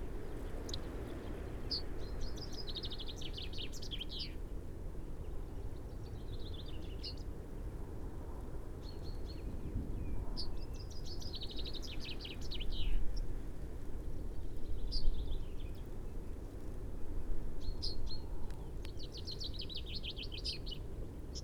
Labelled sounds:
Yellowhammer (Emberiza citrinella)